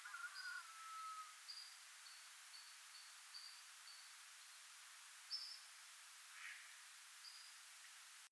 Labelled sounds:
Eurasian Coot (Fulica atra)
- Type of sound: call
- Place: Ambazac, Haute-Vienne, Nouvelle-Aquitaine, France
- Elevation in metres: 360
- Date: 2021-04-13 06:15